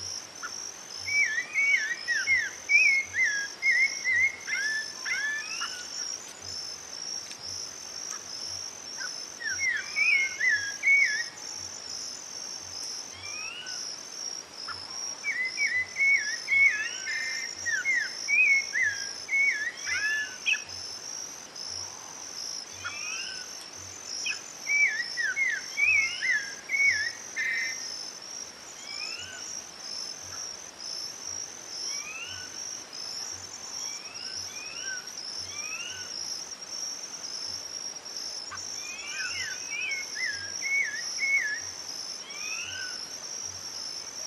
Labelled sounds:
Ecuadorian Thrush (Turdus maculirostris)
- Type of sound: song